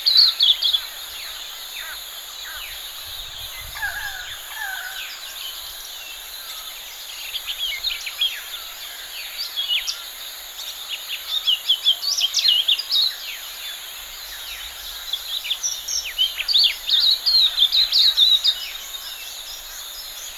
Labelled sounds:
Silvereye (Zosterops lateralis)
- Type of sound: song